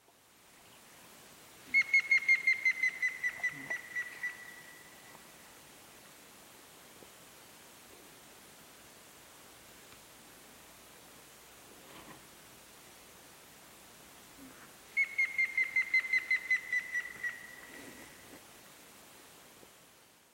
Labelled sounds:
Grey-headed Woodpecker (Picus canus)
- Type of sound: song
- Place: Võnnu Parish, Tartu maakond, Estonia
- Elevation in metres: 40
- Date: 2016-03-26 08:30
- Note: Noise removal + amplification w/ Audacity